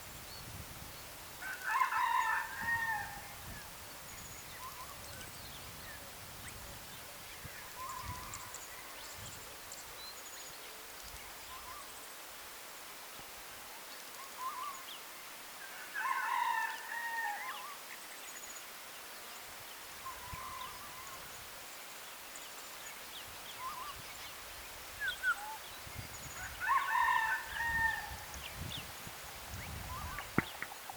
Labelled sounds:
Red Junglefowl (Gallus gallus)
- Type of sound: call
- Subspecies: gallus
- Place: Assalaino, Lautem, East Timor
- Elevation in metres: 480
- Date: 2013-04-14 17:30